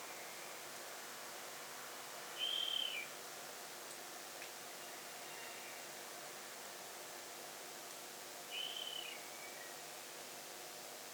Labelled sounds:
Water Rail (Rallus aquaticus)
- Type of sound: nocturnal flight call
- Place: Wijk bij Duurstede, Utrecht, Netherlands
- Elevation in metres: 4
- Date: 2020-03-17 04:14